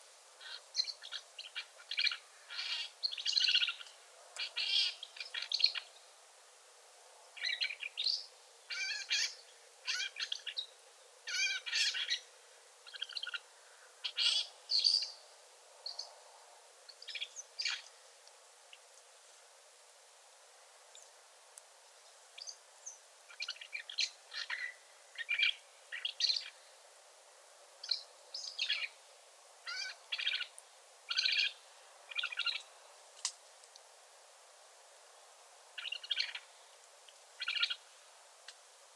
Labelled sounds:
Great Grey Shrike (Lanius excubitor)